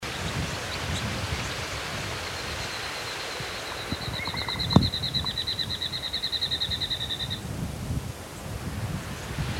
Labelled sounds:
Paramillo Tapaculo (Scytalopus canus)
- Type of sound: song
- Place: Antioquia: Páramo de Frontino camp 1, Colombia
- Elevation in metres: 3300
- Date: 2004-08-11 6:00
- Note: Tape ref. B 111